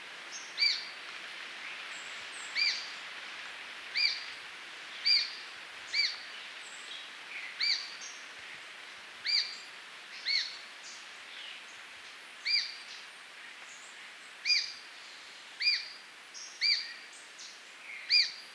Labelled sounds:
Silvery-flanked Antwren (Myrmotherula luctuosa)
- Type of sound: call